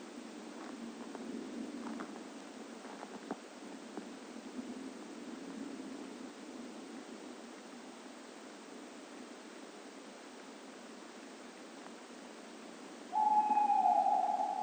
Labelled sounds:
Tawny Owl (Strix aluco)
- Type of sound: call